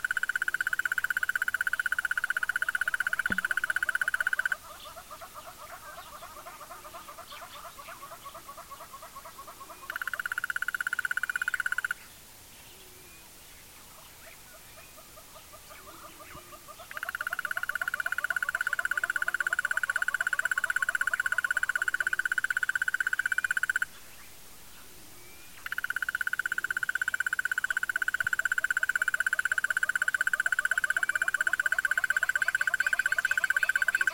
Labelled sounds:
Crested Barbet (Trachyphonus vaillantii)
- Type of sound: call